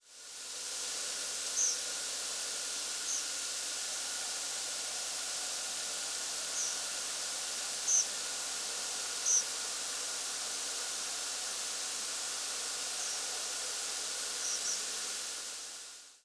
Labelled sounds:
Tree Pipit (Anthus trivialis)
- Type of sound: nocturnal flight call
- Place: Kindagatan 12, Kisa, Kinda Municipality, Östergötlands län, Sweden
- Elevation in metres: 140
- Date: 2023-08-15 00:00